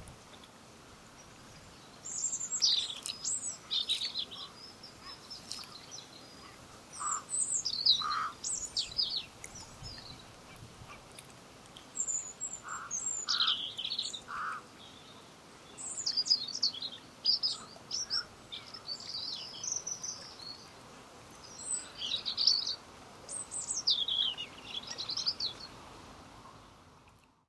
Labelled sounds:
European Robin (Erithacus rubecula)
- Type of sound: song